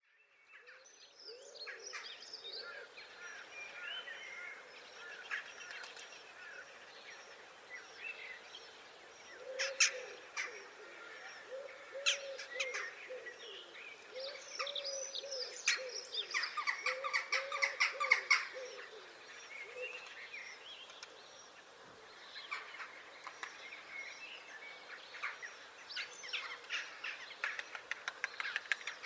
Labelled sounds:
Dunnock (Prunella modularis)
- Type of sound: song
- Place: Brederolaan, Eindhoven, Noord-Brabant, Netherlands
- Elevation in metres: 20
- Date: 2023-02-12 08:10